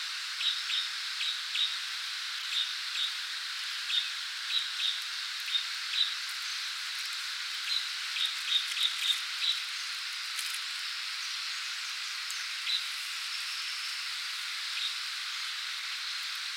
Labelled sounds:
Red Crossbill (Loxia curvirostra)
- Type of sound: call